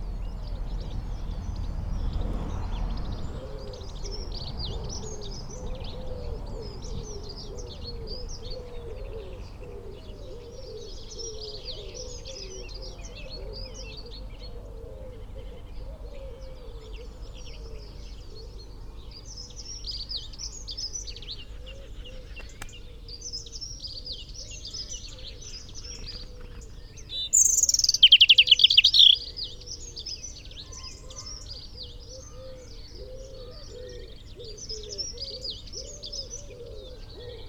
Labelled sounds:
European Robin (Erithacus rubecula)
- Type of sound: song